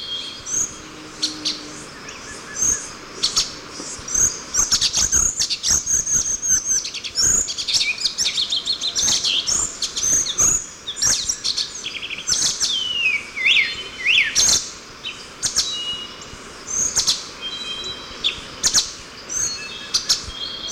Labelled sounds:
Ochre-breasted Tanager (Chlorothraupis stolzmanni)
- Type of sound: dawn song